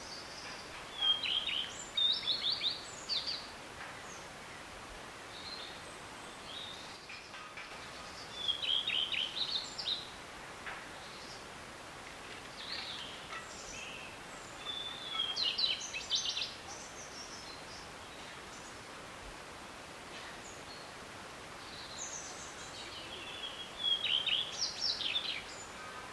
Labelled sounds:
Common Redstart (Phoenicurus phoenicurus)
- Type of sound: song